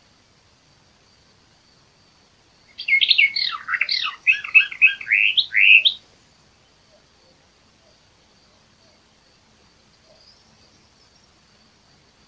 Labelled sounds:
Eastern Orphean Warbler (Curruca crassirostris)
- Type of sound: song